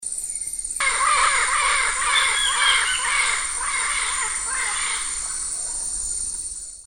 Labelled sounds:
Yellow-crowned Amazon (Amazona ochrocephala)
- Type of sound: flight call
- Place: Parque Nacional da Amazônia, Brazil
- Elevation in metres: 50
- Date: 2000-09-07 17:14